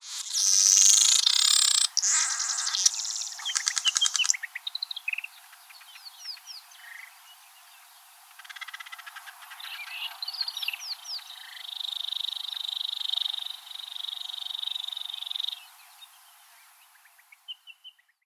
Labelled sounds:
Brown-backed Honeybird (Prodotiscus regulus)
- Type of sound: call
- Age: adult
- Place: Ditsobotla Local Municipality, Ngaka Modiri Molema, North West, South Africa
- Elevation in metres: 1500
- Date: 2020-11-20 06:30
- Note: I was recording Southern Masked Weaver at the nest when all of a sudden the bird called in the background towards the end of the clip. In scattered thorn trees. Amplification Peak -3.0dB, Noise Reduction 6dB, Spectral delete applied